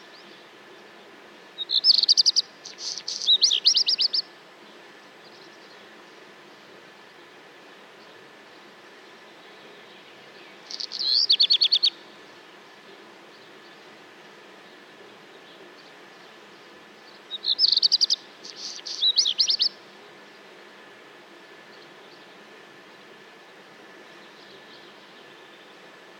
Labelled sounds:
Common Redstart (Phoenicurus phoenicurus)
- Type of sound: song